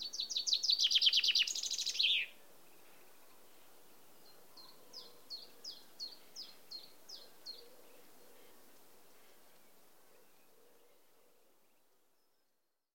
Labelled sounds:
Common Chaffinch (Fringilla coelebs)
- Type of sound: song